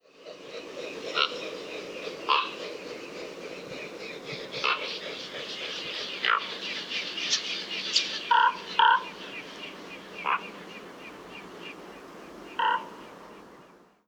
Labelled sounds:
Northern Raven (Corvus corax)
- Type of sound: call, flight call
- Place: Norra Långsbo, Delsbo, Hälsingland, Sweden
- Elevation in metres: 40
- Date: 2020-12-21 15:13
- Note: Recorded: General observations: Coniferous forest close to some pastures and cultivated fields, near a lake. Five ravens flying by above the recorder, calling. Sound classification and rendering: NatureGuides, 2020, Birds of Western Palearctic, AppStore Recording equipment: Dodotronic Hi-sound Stereo AOL Parabolic Microphone, Olympus LS-P4 Recorder